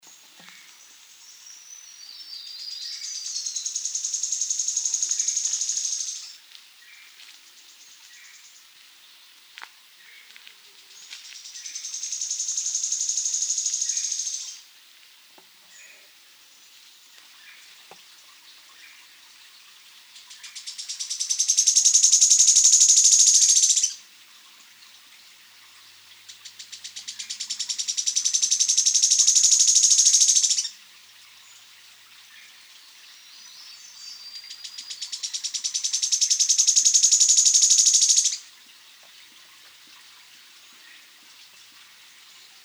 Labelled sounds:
Sharp-tailed Streamcreeper (Lochmias nematura)
- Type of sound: song
- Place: Macaé de Cima, Nova Friburgo, RJ, Brazil
- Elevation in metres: 950
- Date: 1999-06-30 07:30
- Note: 2 cuts, from 25m and 7m distance